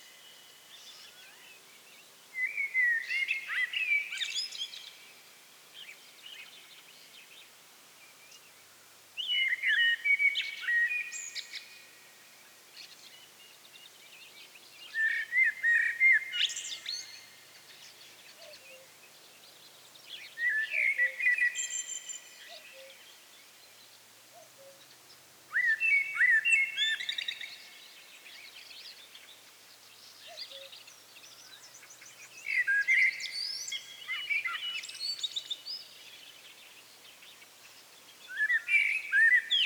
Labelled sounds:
Common Blackbird (Turdus merula)
- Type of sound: song